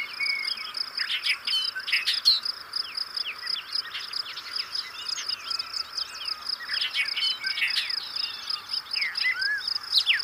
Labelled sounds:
Bobolink (Dolichonyx oryzivorus)